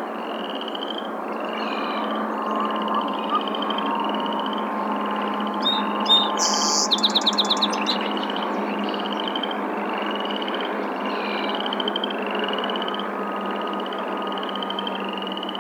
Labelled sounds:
Song Sparrow (Melospiza melodia)
- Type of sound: song